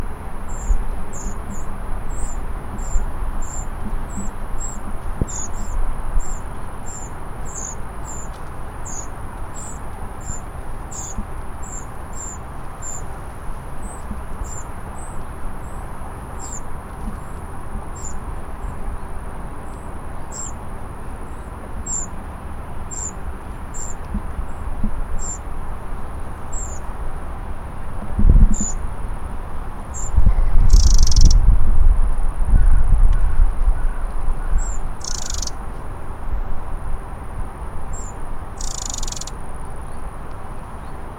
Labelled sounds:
Eurasian Wren (Troglodytes troglodytes)
- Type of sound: alarm call, begging call
- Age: adult, juvenile
- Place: Tussen de rails, Utrecht Lunetten, Utrecht, Netherlands
- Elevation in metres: 0
- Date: 2022-07-23 18:52
- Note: At least two juvenile birds, begging calls. Adult with food seen. Adult gives alarm calls at end of recording